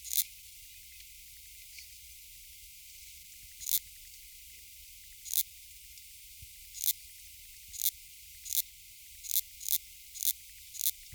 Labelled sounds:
Tessellana tessellata
- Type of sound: calling song
- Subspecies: tessellata
- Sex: male
- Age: adult
- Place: Barcelona, Rio Tordera bei Hostalrich nordöstl. Barcelona, Spain
- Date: 1979-09-13
- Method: studio recording
- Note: Filename: tete7909.wav; tape no.: U15g